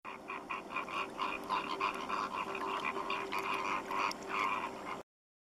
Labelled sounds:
Greater Flamingo (Phoenicopterus roseus)
- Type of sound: call
- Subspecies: roseus
- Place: Washim, Washim, Maharashtra, India
- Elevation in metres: 500
- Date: 2015-02-05 16:24
- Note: Total 160 birds were sighted